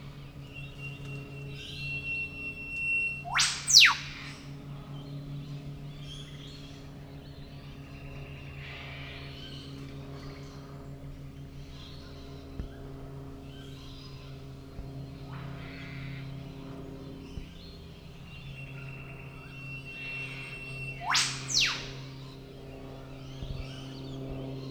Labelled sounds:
Eastern Whipbird (Psophodes olivaceus)
- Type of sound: song
- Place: Witches Falls, Tamborine NP Qld, Australia
- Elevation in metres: 440
- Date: 2023-10-01 07:00